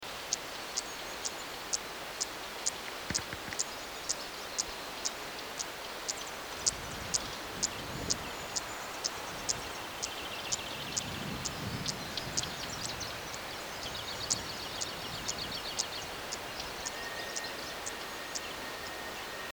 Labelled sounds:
Madagascar Cisticola (Cisticola cherina)
- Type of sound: song
- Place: Ranomafana National Park, Madagascar
- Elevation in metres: 1100
- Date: 1993-10-21
- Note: Previously published on AVoCet as AV10332. Certainty: 100%. ID determined by: not specifically indicated; recordist normally sees birds recorded and indicates if any question; matches cut in Bird Sounds Madagascar Mayotte etc.. GPS: estimate from Google Earth. Habitat: swampy area, overgrown rice paddies